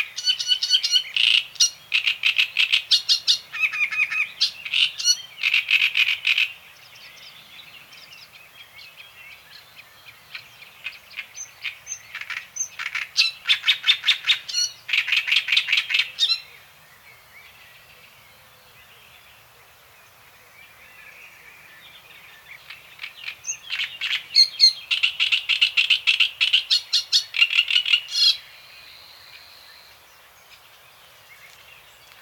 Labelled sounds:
Great Reed Warbler (Acrocephalus arundinaceus)
- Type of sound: song